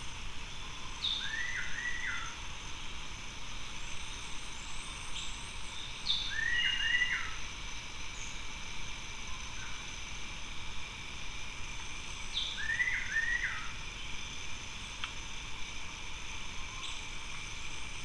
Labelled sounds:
Southern Nightingale-Wren (Microcerculus marginatus)
- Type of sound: song